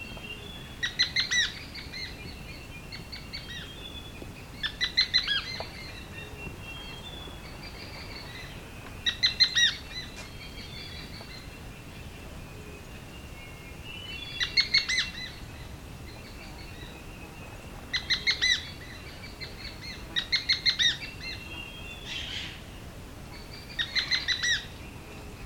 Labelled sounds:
Rusty-headed Spinetail (Synallaxis fuscorufa)
- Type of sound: song
- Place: San Lorenzo road, Santa Marta mountains, Magdalena, Colombia
- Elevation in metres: 2200
- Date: 2016-04-05 09:00